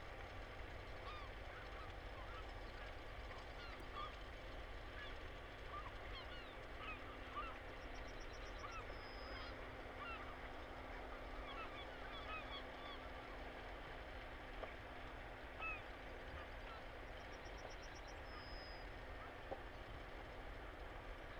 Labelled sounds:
European Herring Gull (Larus argentatus)
- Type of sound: call, flight call
- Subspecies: argentatus
- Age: adult
- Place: Ryedale District (near West Lutton), North Yorkshire, England, United Kingdom
- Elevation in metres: 80
- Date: 2023-05-02 08:24
- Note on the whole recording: Herring gull call ... not edited ... background noise ... soil graders working in the background